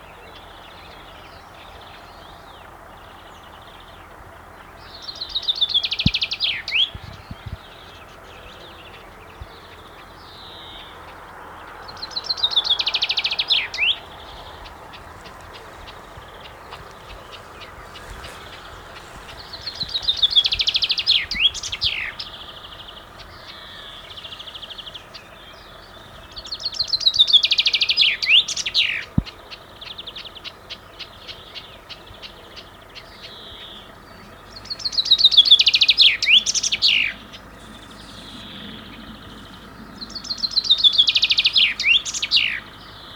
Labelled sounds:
Common Chaffinch (Fringilla coelebs)
- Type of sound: song